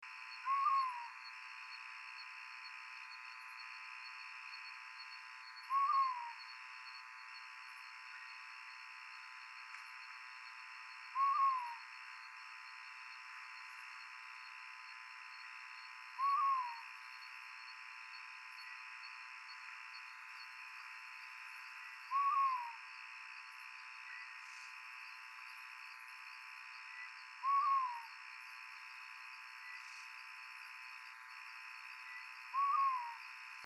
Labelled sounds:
Luzon Scops Owl (Otus longicornis)
- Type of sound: song
- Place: Luzon; Mt. Polis, Philippines
- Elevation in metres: 1900
- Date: 2010-04-12
- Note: [The cut is heavily filtered due to electrical interference of some kind]